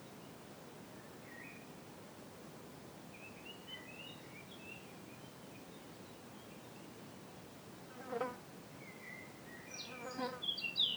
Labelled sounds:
Eurasian Blackcap (Sylvia atricapilla)